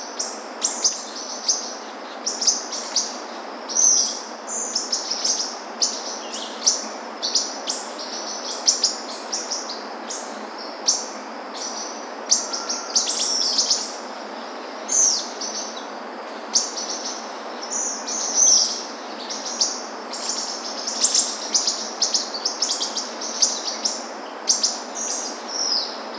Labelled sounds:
Olive-green Tanager (Orthogonys chloricterus)